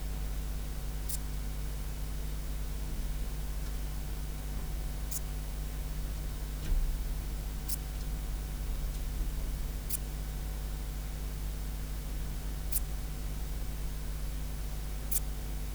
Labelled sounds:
Maquis Bush-cricket (Rhacocleis silvestrii)
- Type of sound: calling song